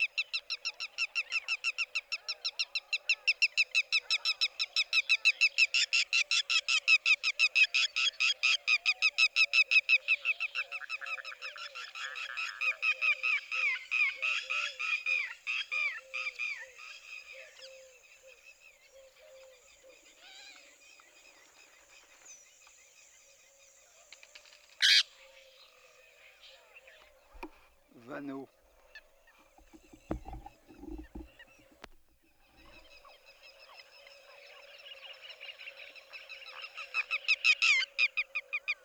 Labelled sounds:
Red-wattled Lapwing (Vanellus indicus)
- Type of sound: call